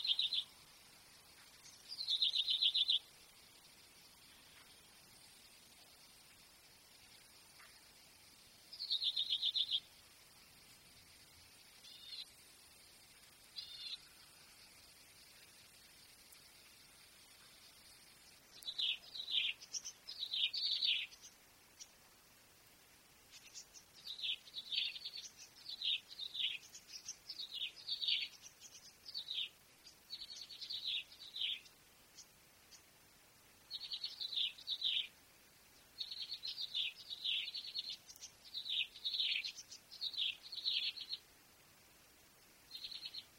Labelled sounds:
Yellow-bellied Prinia (Prinia flaviventris)